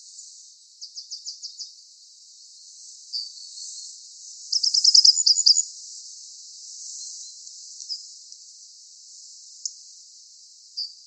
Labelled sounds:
Yellowhammer (Emberiza citrinella)